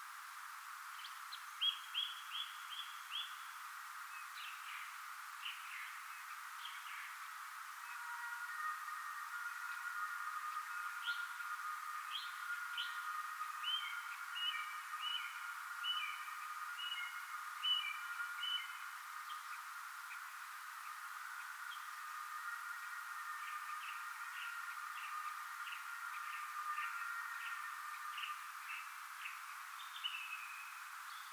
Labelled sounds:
Song Thrush (Turdus philomelos)
- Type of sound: song